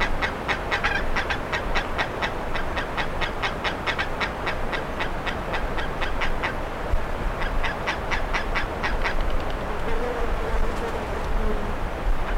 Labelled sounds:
Andean Guan (Penelope montagnii)
- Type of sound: call